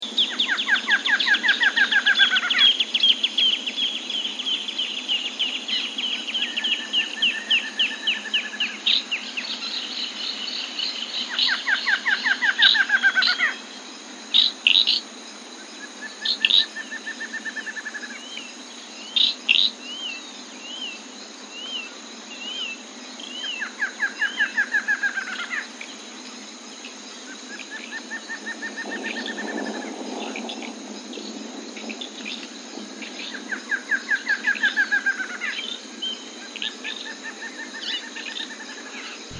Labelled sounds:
Barred Antshrike (Thamnophilus doliatus)
- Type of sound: song
- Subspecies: radiatus
- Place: Near Trinidad, along the road to Santa Cruz, Beni, Bolivia
- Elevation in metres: 125
- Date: 1997-02-18 17:30
- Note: After playback. A remarkable case of birds belonging to closely related species (Barred and Chestnut-backed Antshrikes), that seem to answer each other! Rate the quality of this recording (A is best, E worst):